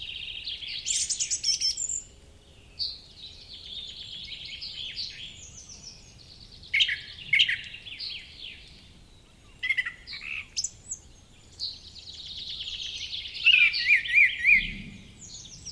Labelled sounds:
Song Thrush (Turdus philomelos)
- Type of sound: song